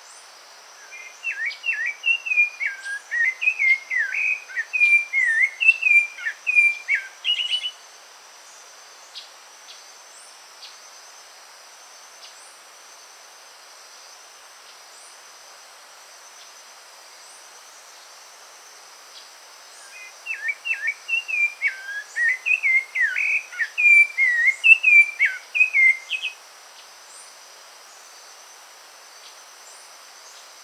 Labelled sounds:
Rufous-bellied Thrush (Turdus rufiventris)
- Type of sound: song